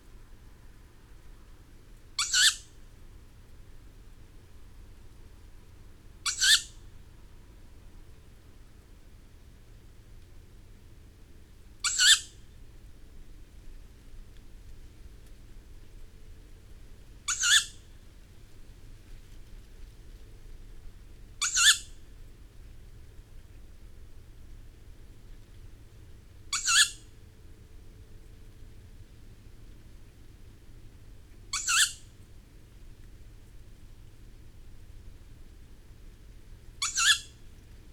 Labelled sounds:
Tawny Owl (Strix aluco)
- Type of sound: call